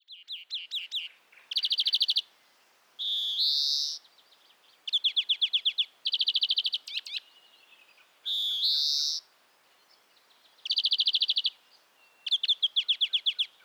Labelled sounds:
European Greenfinch (Chloris chloris)
- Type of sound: song
- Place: Palupõhja, Elva Parish, Tartu maakond, Estonia
- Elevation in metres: 40
- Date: 2021-06-13 10:00